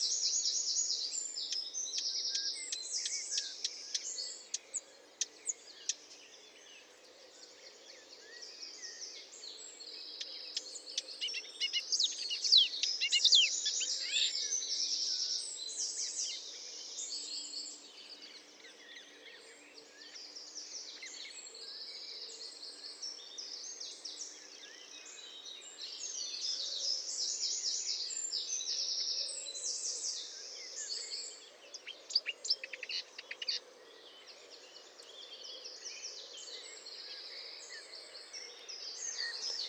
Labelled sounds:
Marsh Warbler (Acrocephalus palustris)
- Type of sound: "tak" song a bit like Dusky Warbler, call, song
- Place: Gif-sur-Yvette, Essonne, Île-de-France, France
- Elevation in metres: 60
- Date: 2020-05-21 09:00